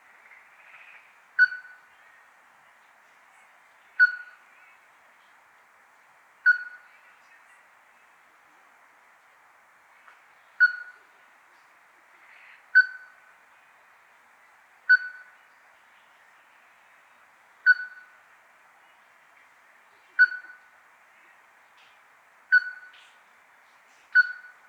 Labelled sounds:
Ruddy-breasted Crake (Zapornia fusca)